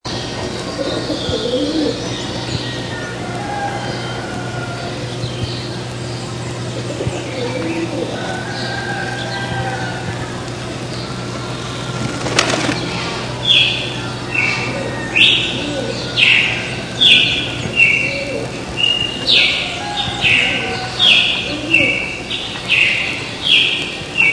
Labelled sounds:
Rock Dove (Columba livia)
- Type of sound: song
- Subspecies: domestica
- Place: Sancho, Recife, Pernambuco, Brazil
- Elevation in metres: 50
- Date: 2006-08-20 05:30
- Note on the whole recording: group of five individuals in the high of a building